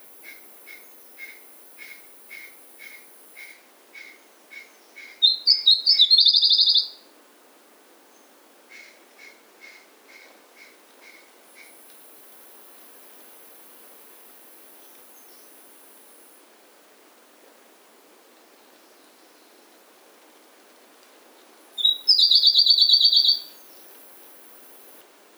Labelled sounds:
White-spectacled Warbler (Phylloscopus intermedius)